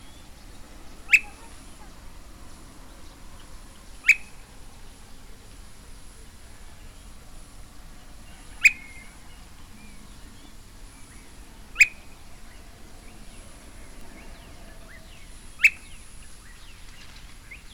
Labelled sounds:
Brown-crested Flycatcher (Myiarchus tyrannulus)